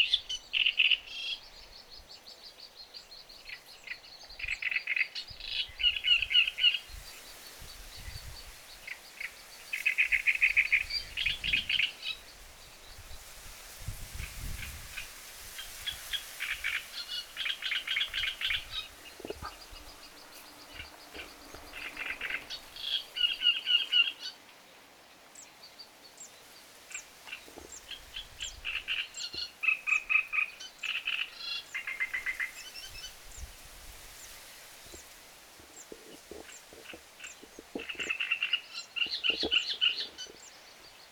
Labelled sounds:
Great Reed Warbler (Acrocephalus arundinaceus)
- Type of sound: song